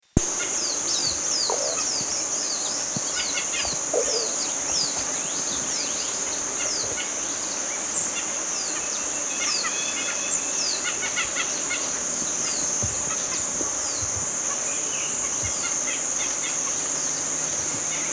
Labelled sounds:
Grey-eyed Bulbul (Iole propinqua)
- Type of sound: call
- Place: Khao Yai National Park, North Eastern Thailand, Thailand
- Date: 2001-01-02